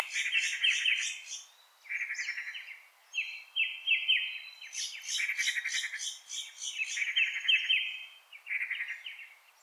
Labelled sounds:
Giant Nuthatch (Sitta magna)
- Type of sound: call
- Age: adult
- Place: San Ju, Doi Lang, Fang, Chiangmai, Thailand
- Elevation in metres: 1700
- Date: 2024-01-26 11:45